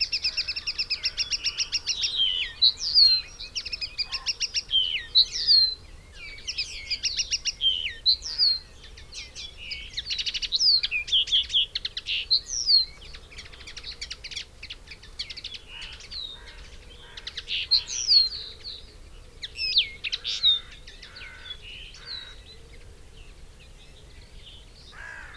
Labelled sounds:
Common Linnet (Linaria cannabina)